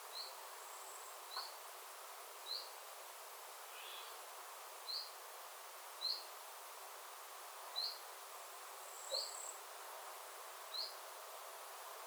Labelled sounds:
Common Chiffchaff (Phylloscopus collybita)
- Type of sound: call
- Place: Bobingen / Schwettinger -in Bayern, Germany
- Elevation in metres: 516
- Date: 2018-07-11